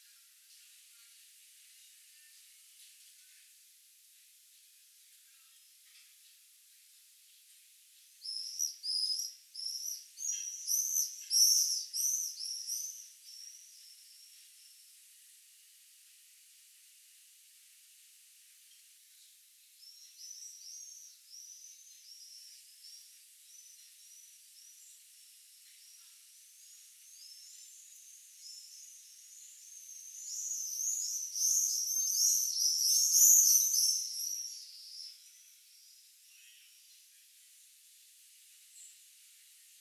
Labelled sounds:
Common Swift (Apus apus)
- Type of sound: song